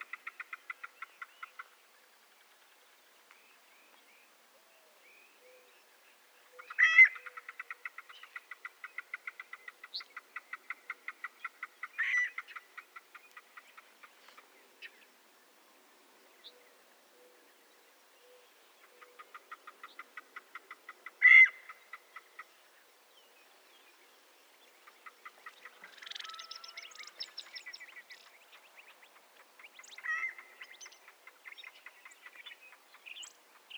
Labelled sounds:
Scaled Quail (Callipepla squamata)